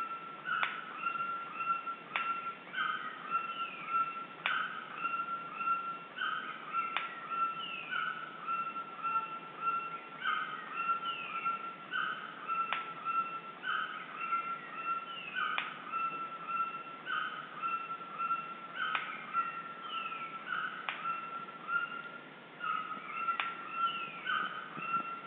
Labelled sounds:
Scaled Ground Cuckoo (Neomorphus squamiger)